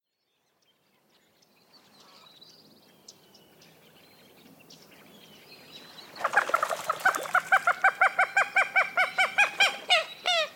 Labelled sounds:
Common Gallinule (Gallinula galeata)
- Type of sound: call
- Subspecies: cachinnans
- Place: Townsend, McIntosh, Georgia, United States
- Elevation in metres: 6
- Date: 2017-03-06 10:30